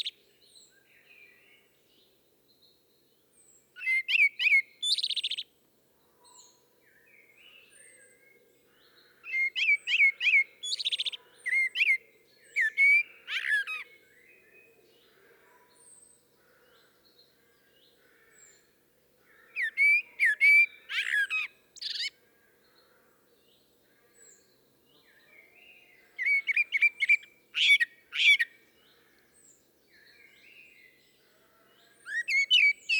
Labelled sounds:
Common Blackbird (Turdus merula)
- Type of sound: song